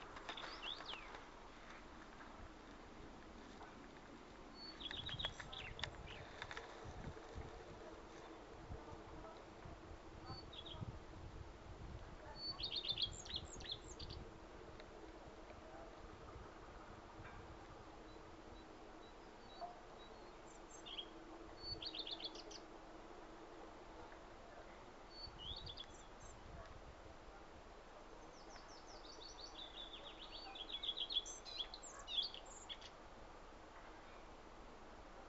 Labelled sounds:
Common Redstart (Phoenicurus phoenicurus)
- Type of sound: song